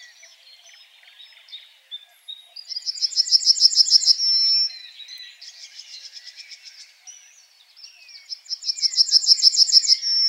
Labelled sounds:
Yellowhammer (Emberiza citrinella)
- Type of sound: song